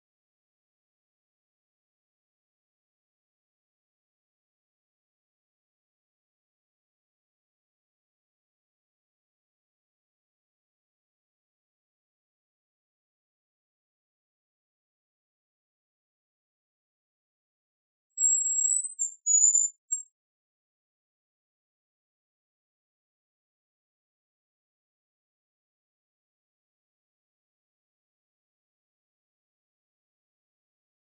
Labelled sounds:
Hazel Grouse (Tetrastes bonasia)
- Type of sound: call